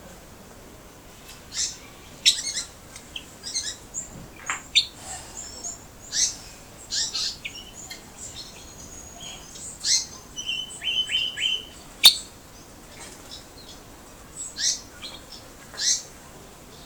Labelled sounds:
African Paradise Flycatcher (Terpsiphone viridis)
- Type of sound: call, song
- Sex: female
- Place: Gwarinpa Estate, Abuja, Federal Capital Territory, Nigeria
- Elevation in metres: 460
- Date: 2021-07-19 17:30